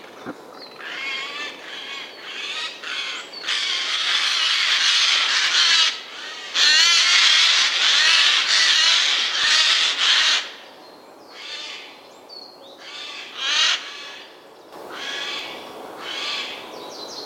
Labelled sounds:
Eurasian Jay (Garrulus glandarius)